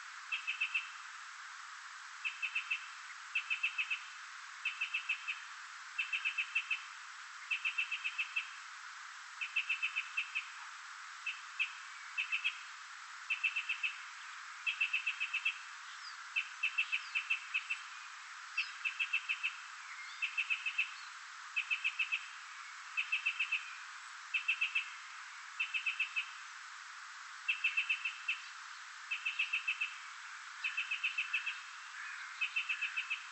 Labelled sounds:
Red Crossbill (Loxia curvirostra)
- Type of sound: call